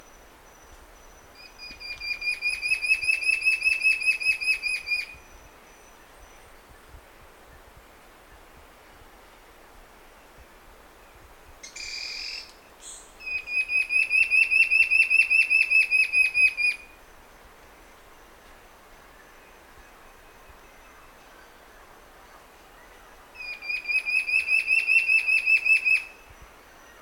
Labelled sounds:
Curve-billed Scythebill (Campylorhamphus procurvoides)
- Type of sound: song
- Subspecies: multostriatus
- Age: adult
- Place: Canaã dos Carajás, Pará, Brazil
- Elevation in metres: 600
- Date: 2023-04-15 08:00